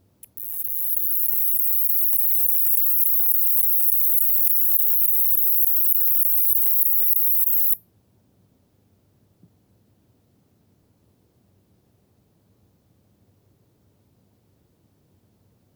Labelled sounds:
Valentin's Saddle Bush-cricket (Pycnogaster valentini)
- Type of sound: calling song
- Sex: male
- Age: adult
- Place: (Extremadura - Cáceres); Collado del Pozo de la Nieve, 2016-06-27 loc 2, Spain
- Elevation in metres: 1250
- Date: 2016-06-28
- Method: studio recording